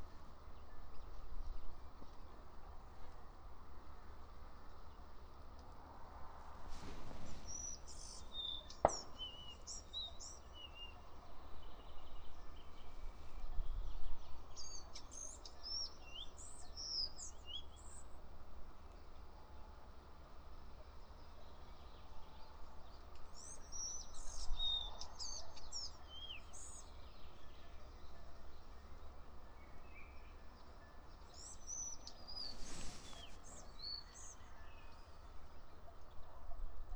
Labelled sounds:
Collared Flycatcher (Ficedula albicollis)
- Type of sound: song
- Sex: male
- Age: adult
- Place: Agia Varvara, Nicosia, Cyprus
- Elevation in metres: 300
- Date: 2023-04-03 08:30